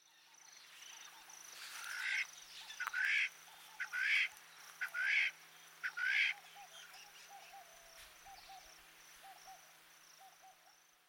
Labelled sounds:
Double-spurred Spurfowl (Pternistis bicalcaratus)
- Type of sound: song
- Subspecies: bicalcaratus
- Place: Réserve naturelle communautaire de Palmarin, Fatick, Senegal
- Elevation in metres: 5
- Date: 2016-01-29 18:30